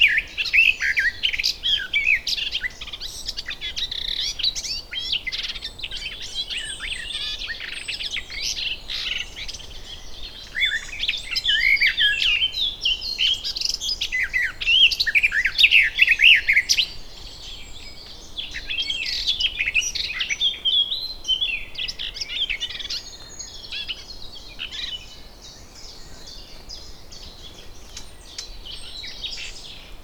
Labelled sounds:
Garden Warbler (Sylvia borin)
- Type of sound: song